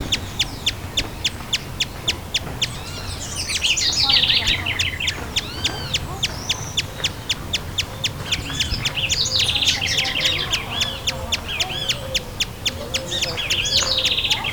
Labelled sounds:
Sombre Hummingbird (Eupetomena cirrochloris)
- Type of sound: song
- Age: adult
- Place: Floresta Estadual Edmundo Navarro de Andrade (FEENA), Rio Claro, São Paulo, Brazil
- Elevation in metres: 650
- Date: 2019-10-17 10:00